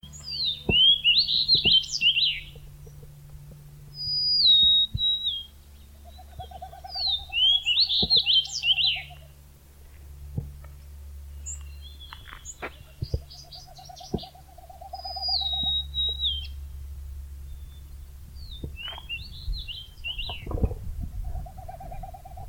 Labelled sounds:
Golden-crowned Sparrow (Zonotrichia atricapilla)
- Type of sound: song
- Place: Solomon, Nome, Alaska, United States
- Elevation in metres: 10
- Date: 2018-05-25 14:00